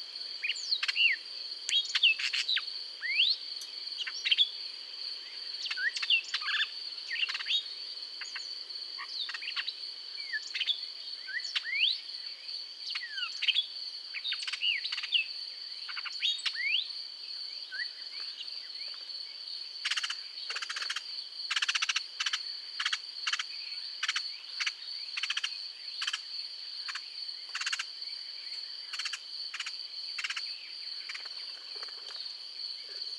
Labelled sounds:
Hooded Oriole (Icterus cucullatus)